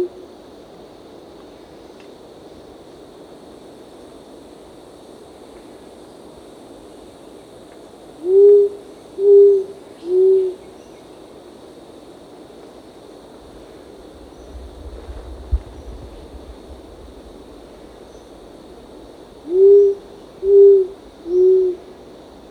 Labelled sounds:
Short-toed Coucal (Centropus rectunguis)
- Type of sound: song